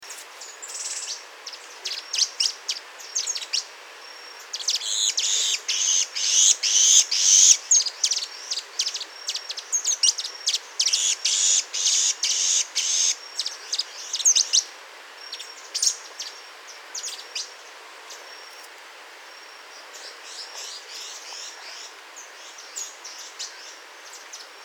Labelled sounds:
Foothill Stipplethroat (Epinecrophylla spodionota)
- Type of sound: call
- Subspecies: sororia
- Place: Quebrada Mishquiyacu, Moyobamba, San Martin, Peru
- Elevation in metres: 1100
- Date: 2009-12-20 15:50